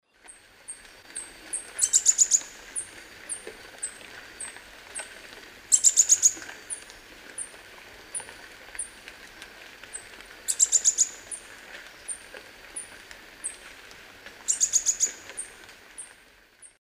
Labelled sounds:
Red-faced Spinetail (Cranioleuca erythrops)
- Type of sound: call
- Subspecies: erythrops
- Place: Los Ríos: below La Chala, Ecuador
- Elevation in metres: 800